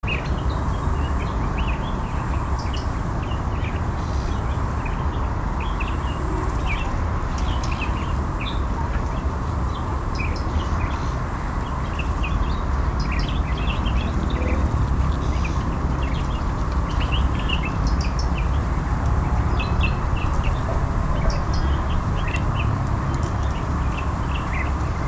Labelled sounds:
Tickell's Blue Flycatcher (Cyornis tickelliae)
- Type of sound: call
- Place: Bardez (near Calangute), North Goa, Goa, India
- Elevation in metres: 10
- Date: 2013-12-16 10:30